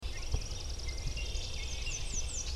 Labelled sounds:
Swamp Sparrow (Melospiza georgiana)
- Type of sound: call
- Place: Wood Buffalo (near Fort McMurray), Division No. 16, Alberta, Canada
- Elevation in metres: 260
- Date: 2013-06-01 05:00